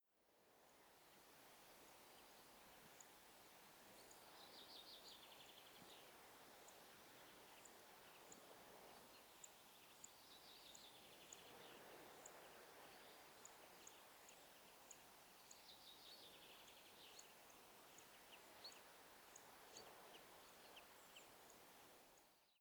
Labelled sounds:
Rustic Bunting (Emberiza rustica)
- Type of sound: flight call
- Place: Kalana, Hiiumaa vald, Hiiu maakond, Estonia
- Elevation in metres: 0
- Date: 2019-05-11 10:00
- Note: Bird heard in active migration flight